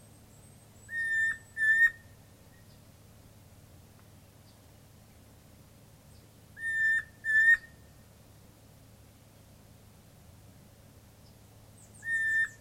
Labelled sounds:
Rufous-faced Antpitta (Grallaria erythrotis)
- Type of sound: song